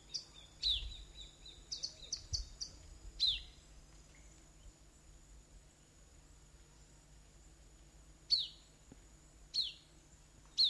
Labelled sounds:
Olive-backed Sunbird (Cinnyris jugularis)
- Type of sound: song